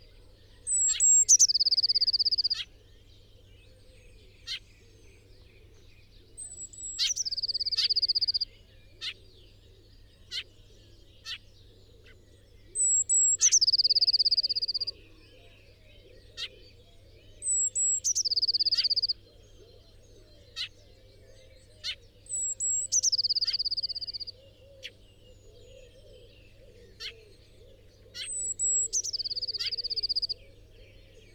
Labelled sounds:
Eurasian Blue Tit (Cyanistes caeruleus)
- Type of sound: call